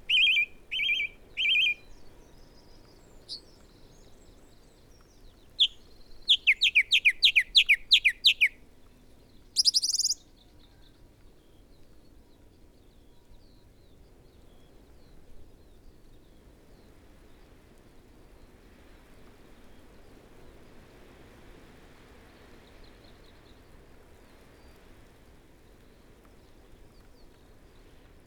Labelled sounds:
Song Thrush (Turdus philomelos)
- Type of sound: song